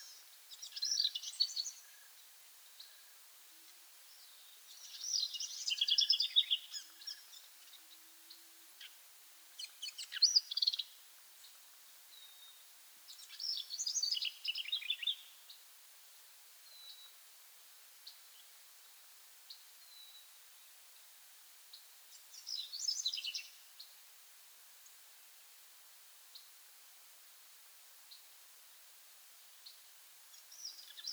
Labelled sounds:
House Wren (Troglodytes aedon)